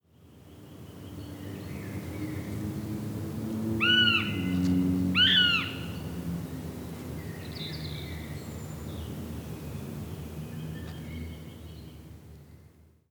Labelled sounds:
Northern Goshawk (Accipiter gentilis)
- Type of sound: call, wailing call
- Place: Naturpark Stromberg-Heuchelberg, Baden-Württemberg, Germany
- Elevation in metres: 400
- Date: 2020-04-05 18:06
- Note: Unattended recording from frequently used forest track in mixed forest. High-pass filter 75 Hz 48 dB, Volume +10 dB. Equipment: Sony PCM-D100. Extract of XC593870. Not exact location due to conservation